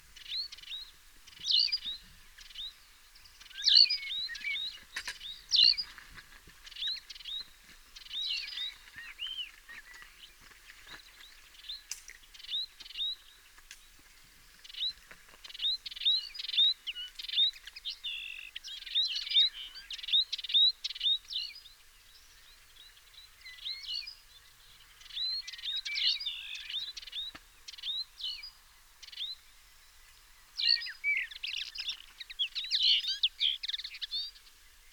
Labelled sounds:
Tawny Pipit (Anthus campestris)
- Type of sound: call
- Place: Trévillach, Pyrénées-Orientales, Occitanie, France
- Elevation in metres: 600
- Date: 2017-05-29 09:00